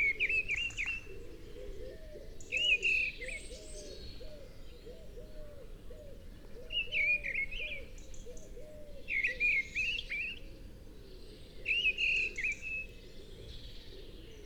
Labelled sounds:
Mistle Thrush (Turdus viscivorus)
- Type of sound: song